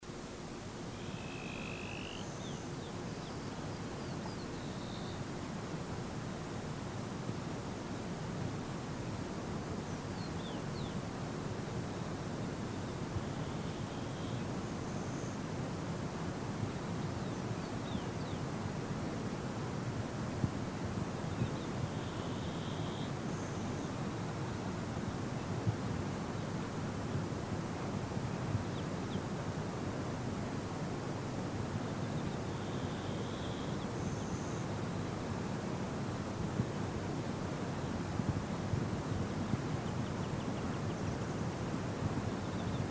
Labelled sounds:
Plain-colored Seedeater (Catamenia inornata)
- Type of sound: song
- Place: Lima: Above Hortigal, Peru
- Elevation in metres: 4000
- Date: 1987-03-08
- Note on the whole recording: Ref. tape 2A 391-407